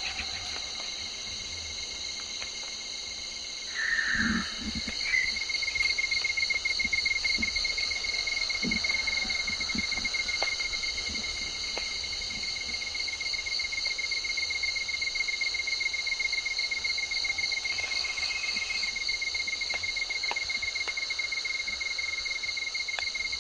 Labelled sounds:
Sulawesi Masked Owl (Tyto rosenbergii)
- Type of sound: call